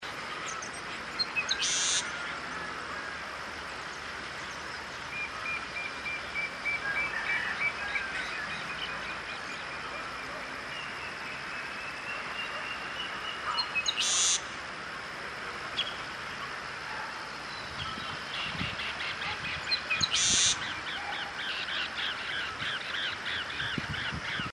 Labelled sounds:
Peruvian Meadowlark (Leistes bellicosus)
- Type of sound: song
- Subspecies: bellicosa
- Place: Hoya de Loja - Área Urbana, Ecuador
- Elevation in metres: 2100
- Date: 2013-05-22 08:30
- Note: Este individuo fue registrado al norte de la ciudad posado sobre una Acacia sp en un terreno despejado y fuertemente intervenido, la especie es algo común en los alrededores de nuestra ciudad